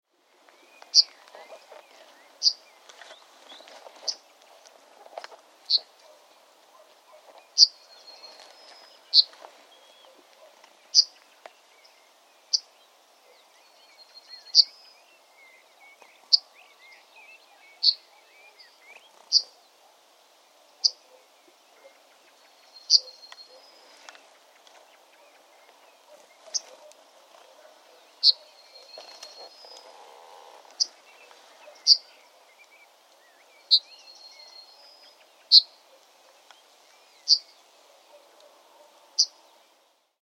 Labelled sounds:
Yellowhammer (Emberiza citrinella)
- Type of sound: call
- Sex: male
- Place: Coto Vello, As Rabadeiras, Forcarei, Galicia, Spain
- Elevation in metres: 700
- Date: 2022-03-18 18:30